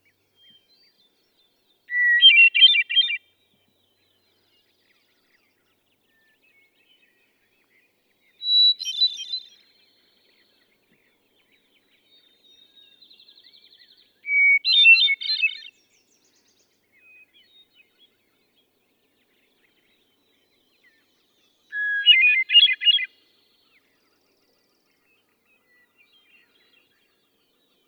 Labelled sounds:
Hermit Thrush (Catharus guttatus)
- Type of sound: song